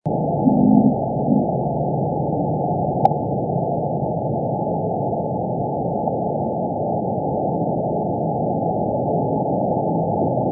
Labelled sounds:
Salvadori's Pheasant (Lophura inornata)
- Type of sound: call
- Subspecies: inornata
- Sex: male
- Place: Sumatra, Gunung Kerinci, Indonesia
- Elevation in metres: 2200
- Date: 2018-07-05 09:30
- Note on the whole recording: Male and female feeding at Camp Cochoa. Male was making low guttural calls which increased in frequency when he found a pile of rice at 44 seconds into recording and the female ran across to feed with the male. At 60 seconds the two are calling together as they feed. I was within 10m of the birds but still had to heavily filter the recording to enhance the pheasant's calls